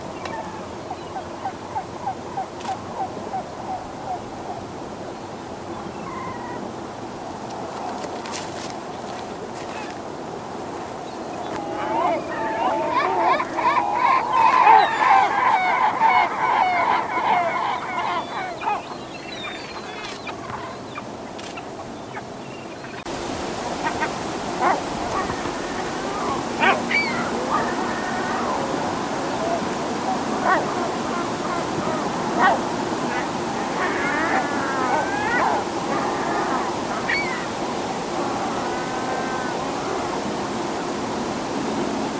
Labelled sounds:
Great Black-backed Gull (Larus marinus)
- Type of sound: alarm call, call
- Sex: female, male
- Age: juvenile
- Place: Croton Train Station, Croton, New York, United States
- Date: 2014-02-09 14:30
- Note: Two cuts pasted together. The first is of a flock of about 30 birds calling as they chase one with a fish or clam in its bill. The second part is of the same birds, one of which gives an alarm call, and other whiny notes are heard. This is the part where the Ring-billed Gull is heard calling twice